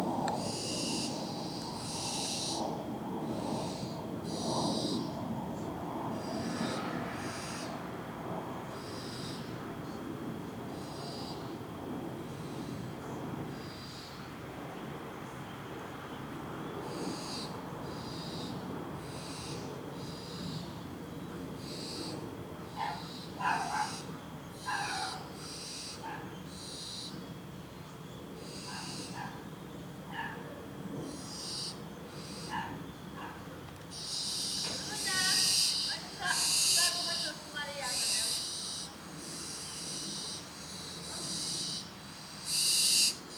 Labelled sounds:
Western Barn Owl (Tyto alba)
- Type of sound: begging call, call
- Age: nestling
- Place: Luz de Tavira (near Luz (Luz de Tavira)), Tavira, Faro, Portugal
- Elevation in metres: 40
- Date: 2023-02-15 19:14